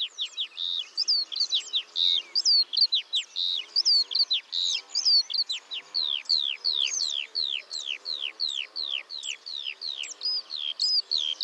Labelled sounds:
Eurasian Skylark (Alauda arvensis)
- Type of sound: song